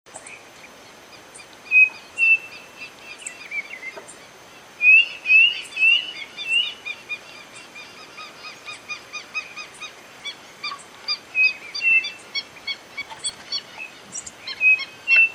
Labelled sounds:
Striped Cuckoo (Tapera naevia)
- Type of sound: song
- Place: Reserva do Setor Sítio de Recreio Caraíbas-Goiânia, Goiás, Brazil
- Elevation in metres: 750
- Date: 2017-08-15 17:48